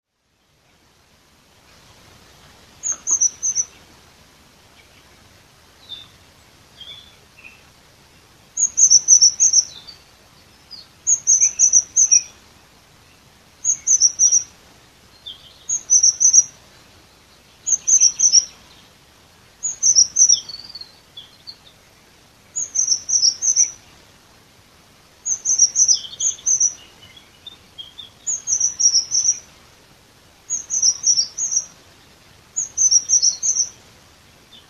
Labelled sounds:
Long-tailed Tit (Aegithalos caudatus)
- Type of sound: alarm call
- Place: Belchovi nivi, Strelcha, Pazardzhik Province, Bulgaria
- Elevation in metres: 650
- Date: 2016-03-08 15:18